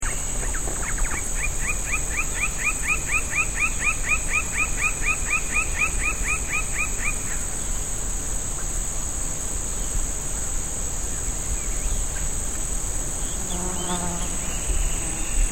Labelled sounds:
Lineated Woodpecker (Dryocopus lineatus)
- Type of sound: song
- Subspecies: lineatus
- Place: Florida, Noel Kempff Mercado NP, Santa Cruz, Bolivia
- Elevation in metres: 200
- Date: 1993-04-20 17:20